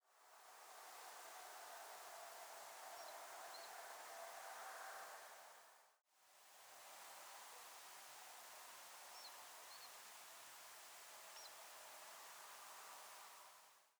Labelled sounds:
Eurasian Coot (Fulica atra)
- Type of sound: nocturnal flight call
- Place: Chiché, Deux-Sèvres, Nouvelle-Aquitaine, France
- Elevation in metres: 140
- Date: 2021-01-15 21:27
- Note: Recorded with Olympus LS-P4 and Primo EM-172 microphones Filters used : High-pass filter 2000 Hz -12dB, Fade in, Fade out, Amplify +15dB